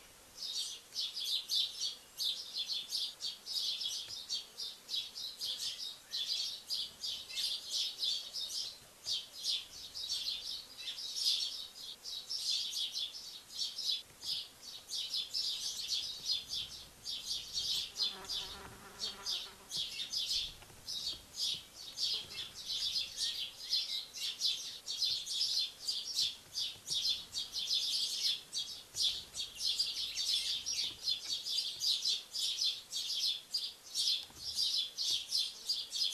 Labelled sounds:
House Sparrow (Passer domesticus)